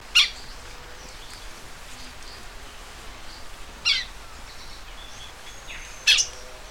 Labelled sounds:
Masked Cardinal (Paroaria nigrogenis)
- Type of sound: call
- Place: Orinoco river islands, Amazonas, Venezuela
- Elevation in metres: 100
- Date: 1997-03-28 09:00
- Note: ID certainty 50%. Or Red-capped Cardinal?? Presumably the only area of overlap...(Archiv. tape 58 side B track 35 seq. A)